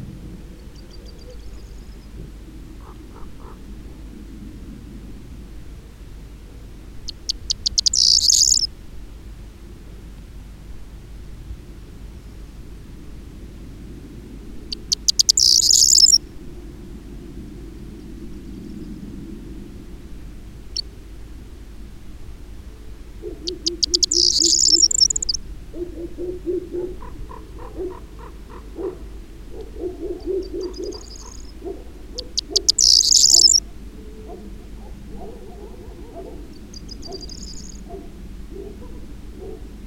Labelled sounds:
Corn Bunting (Emberiza calandra)